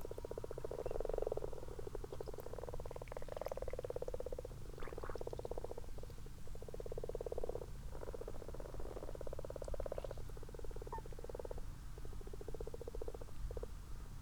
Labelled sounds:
Common Frog (Rana temporaria)
- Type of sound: advertisement call